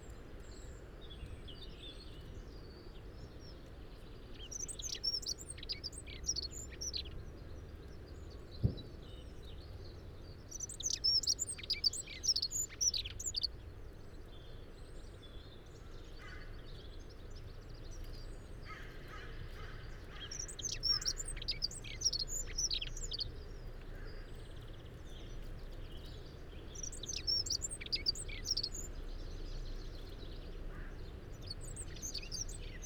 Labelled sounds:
Dunnock (Prunella modularis)
- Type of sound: song